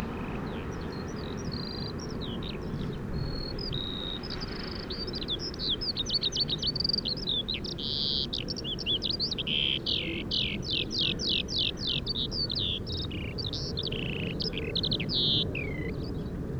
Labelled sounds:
Eurasian Skylark (Alauda arvensis)
- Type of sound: song
- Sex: male
- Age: adult
- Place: Baden-Württemberg (near Aichtal), Stuttgart, Baden-Württemberg, Germany
- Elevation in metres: 360
- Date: 2023-04-04 11:00